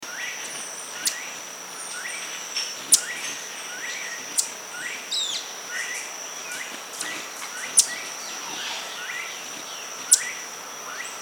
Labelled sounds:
Green-breasted Mango (Anthracothorax prevostii)
- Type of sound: call
- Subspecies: gracilirostris
- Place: Rancho Naturalista, Costa Rica
- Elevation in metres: 950
- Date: 2016-12-08 06:45